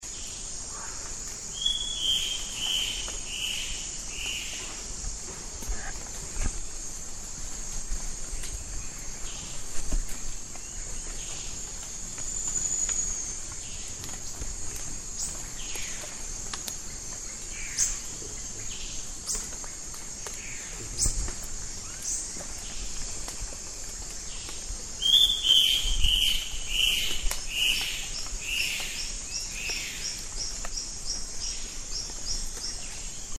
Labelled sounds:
Reddish-winged Bare-eye (Phlegopsis erythroptera)
- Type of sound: song
- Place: Orellana, Ecuador
- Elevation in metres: 240
- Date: 2012-12-22 10:30
- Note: Near antswarm